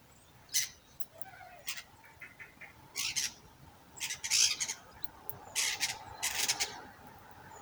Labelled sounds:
Common Starling (Sturnus vulgaris)
- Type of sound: call
- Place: Venn Lane (near Wichenford), Worcestershire, England, United Kingdom
- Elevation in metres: 60
- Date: 2023-01-01 14:30
- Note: There were a few starlings. They seemed to be chatting to each other. There was also a background blackbird call